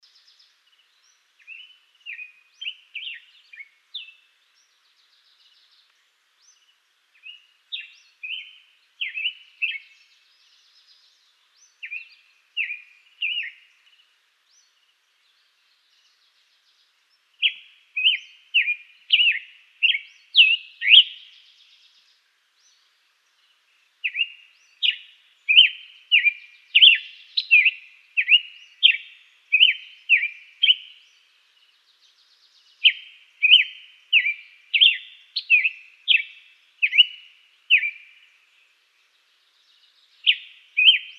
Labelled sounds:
Hepatic Tanager (Piranga hepatica)
- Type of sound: call, song
- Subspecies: hepatica
- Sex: male
- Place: Rucker Canyon, Chiricahua Mountains, United States
- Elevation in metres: 1800
- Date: 2015-05-31 05:30
- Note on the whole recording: adult male from tops of three 15-20m conifers, counter-singing to another; I had lost it for a moment at one perch change at 1:45; Individual No 3 on this date